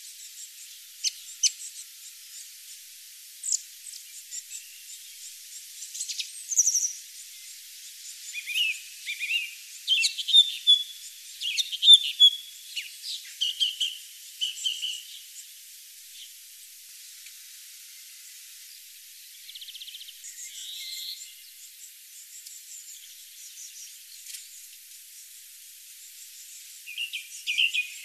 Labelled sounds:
Song Thrush (Turdus philomelos)
- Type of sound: song